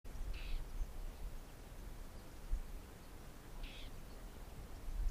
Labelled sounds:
Dartford Warbler (Curruca undata)
- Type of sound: call
- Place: ruta del agua, guillena, sevilla, andalucía, Spain
- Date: 2015-03-03